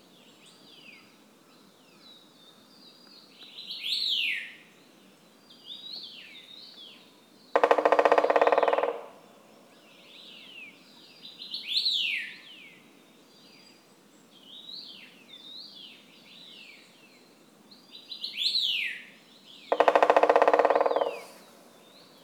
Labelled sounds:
White-backed Woodpecker (Dendrocopos leucotos)
- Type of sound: drumming